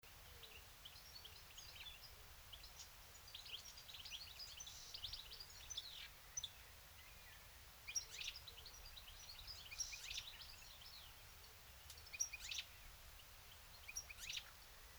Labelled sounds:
European Goldfinch (Carduelis carduelis)
- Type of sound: song
- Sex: male
- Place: laguna del rincón, córdoba, andalucía, Spain
- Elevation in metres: 340
- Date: 2018-04-08